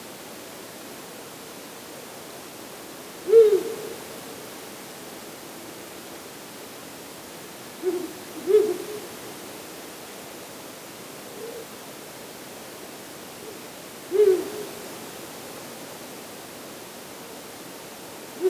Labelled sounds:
Ural Owl (Strix uralensis)
- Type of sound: duet
- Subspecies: japonica
- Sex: female, male
- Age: adult
- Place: Suburbs of Sapporo, Hokkaido, Japan
- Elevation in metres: 20
- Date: 2021-04-23
- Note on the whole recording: The final syllable (ha-ha) of the female's song(7:15), a duet in response to the end(7:09) of the sucsessive male songs, is very similar to that (different singing than before that) of the male. The recording was made near the nest where the chicks left the nest later in late May. HPF, Amplified